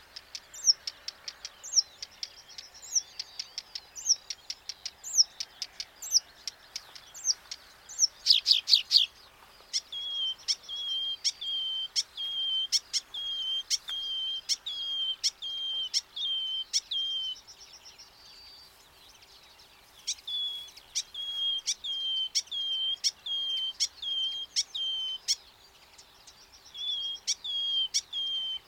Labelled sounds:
Blyth's Reed Warbler (Acrocephalus dumetorum)
- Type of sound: song